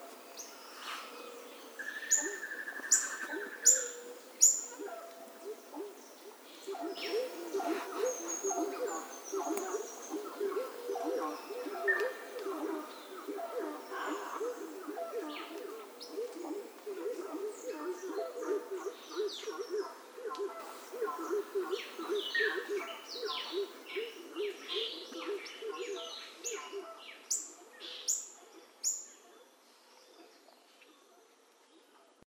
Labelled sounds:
Yellow-olive Flatbill (Tolmomyias sulphurescens)
- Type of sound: song